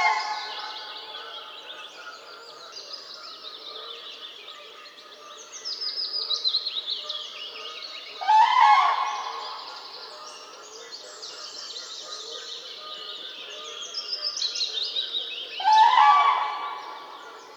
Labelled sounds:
Common Crane (Grus grus)
- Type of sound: call